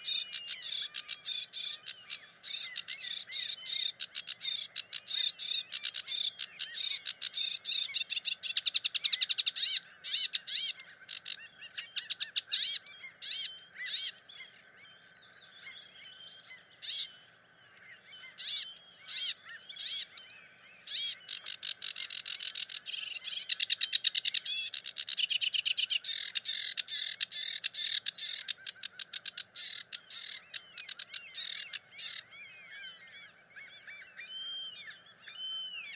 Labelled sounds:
Sedge Warbler (Acrocephalus schoenobaenus)
- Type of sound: song